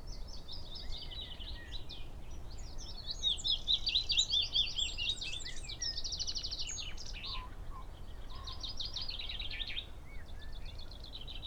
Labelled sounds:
Willow Warbler (Phylloscopus trochilus)
- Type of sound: song